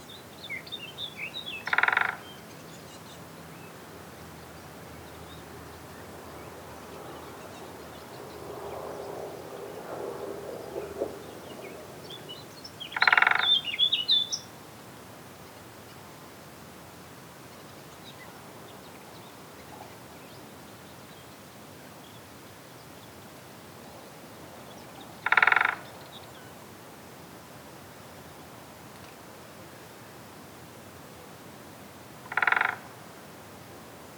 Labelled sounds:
Great Spotted Woodpecker (Dendrocopos major)
- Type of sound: drumming